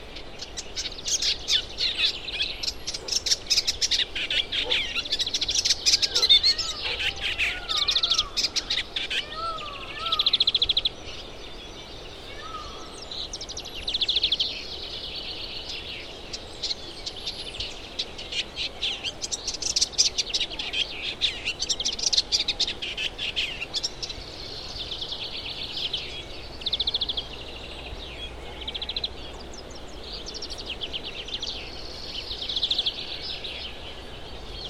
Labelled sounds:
Eastern Olivaceous Warbler (Iduna pallida)
- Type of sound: song
- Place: Limni Kournas, Crete, Greece
- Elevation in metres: 20
- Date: 2016-04-26 10:00